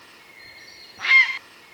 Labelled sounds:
Grey Heron (Ardea cinerea)
- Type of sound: flight call
- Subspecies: cinerea
- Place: Tegeler Forst, Berlin, Germany
- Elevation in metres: 60
- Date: 2017-05-14 09:00